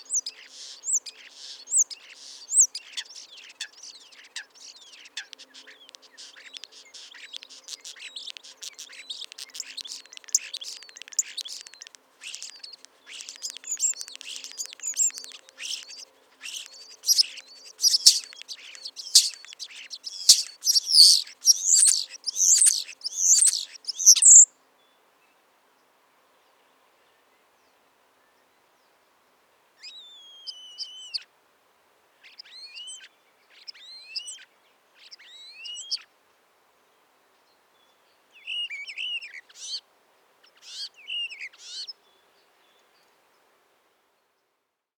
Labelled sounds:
Common Starling (Sturnus vulgaris)
- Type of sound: song